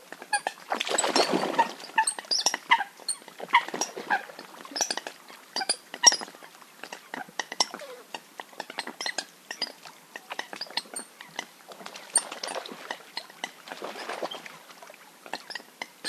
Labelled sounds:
Eurasian Coot (Fulica atra)
- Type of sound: call